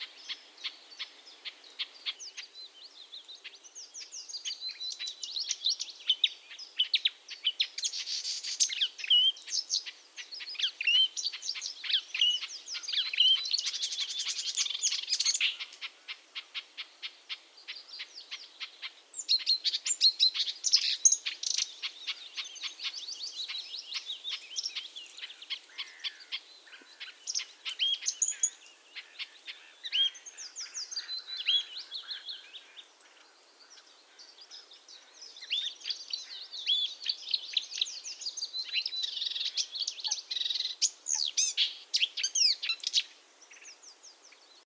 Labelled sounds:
Marsh Warbler (Acrocephalus palustris)